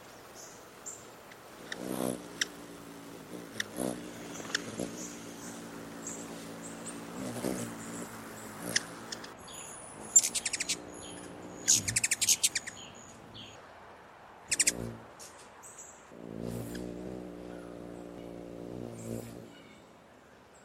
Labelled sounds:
Ruby-throated Hummingbird (Archilochus colubris)
- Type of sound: call
- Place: Skidaway Island, Chatham County, GA USA, United States
- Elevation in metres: 05
- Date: 2014-09-12 18:00
- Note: A compilation of 4 recordings over two days to adequately capture the vocalizations as well as the sound of the wing-beat. The recordings have all been significantly shortened since the birds visits and vocalizing were entirely random. Other than that the gain has been balanced to -9 for all and noise reduction was used on three. The vocalizations occurred usually by the dominant bird at the feeding cluster when another bird approached. However at times a short utterance could be heard when no other bird was apparent